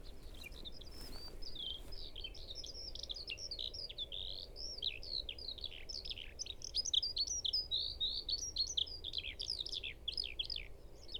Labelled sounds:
Eurasian Skylark (Alauda arvensis)
- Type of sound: call, song
- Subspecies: arvensis
- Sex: male
- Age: adult
- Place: Ryedale District, (near West Lutton), North Yorkshire, England, United Kingdom
- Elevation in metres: 120
- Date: 2019-07-02 07:22
- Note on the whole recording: Skylark song ... not filtered ... parabolic ... background noise ... bird singing from post